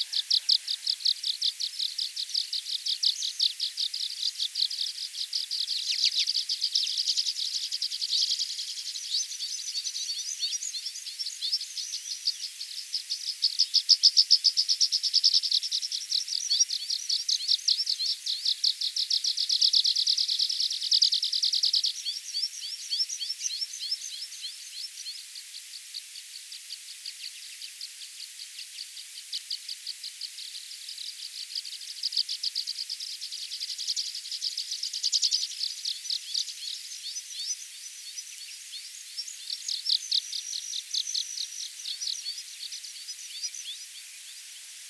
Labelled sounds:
Water Pipit (Anthus spinoletta)